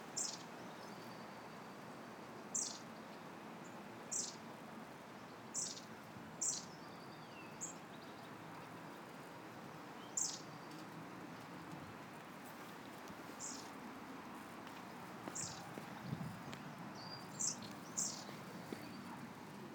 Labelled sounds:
Long-tailed Tit (Aegithalos caudatus)
- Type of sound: call, song
- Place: Ty Draw Road, Penylan, Cardiff, Wales, United Kingdom
- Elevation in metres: 20
- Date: 2014-04-13 15:30
- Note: The recording was made using the ChirpOMatic iPhone app